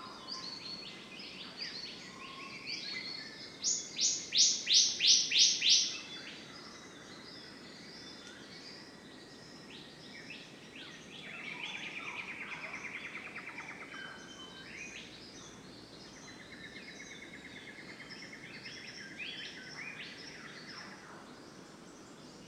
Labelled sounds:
Rufous Scrubbird (Atrichornis rufescens)